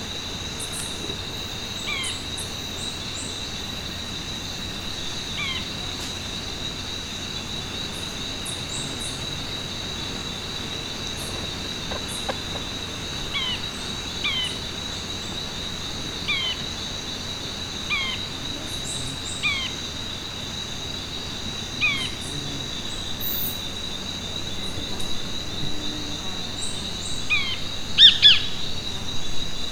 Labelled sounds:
Dusky-chested Flycatcher (Myiozetetes luteiventris)
- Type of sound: song